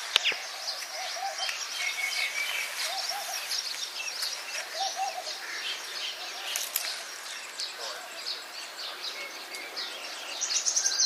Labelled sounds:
Purple Sunbird (Cinnyris asiaticus)
- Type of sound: song